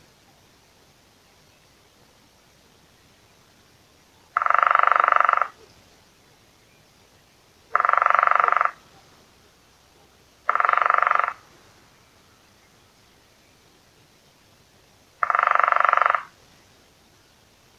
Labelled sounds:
Lesser Spotted Woodpecker (Dryobates minor)
- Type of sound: drumming